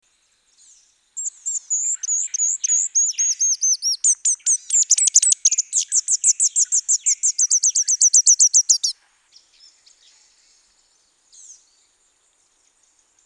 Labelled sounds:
Western Spindalis (Spindalis zena)
- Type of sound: song
- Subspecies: zena
- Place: Maiden Hair Coppice, North Andros, Bahamas
- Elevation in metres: 20
- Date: 2016-05-21 17:30